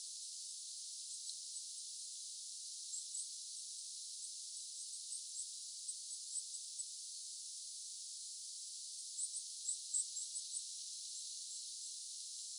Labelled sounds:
Goldcrest (Regulus regulus)
- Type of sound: call